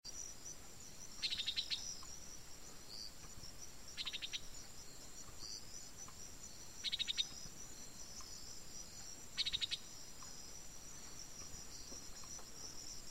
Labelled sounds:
Antillean Nighthawk (Chordeiles gundlachii)
- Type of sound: song
- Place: Oviedo, Dominican Republic
- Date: 2000-06-06 01:00